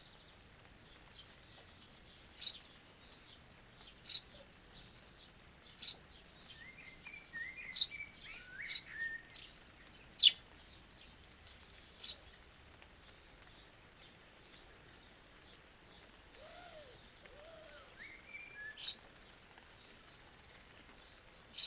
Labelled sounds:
Eurasian Tree Sparrow (Passer montanus)